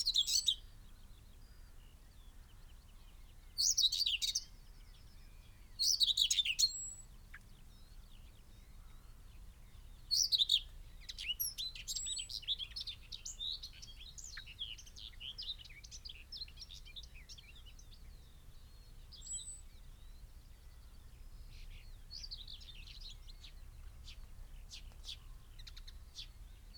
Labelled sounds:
Common Whitethroat (Curruca communis)
- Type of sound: song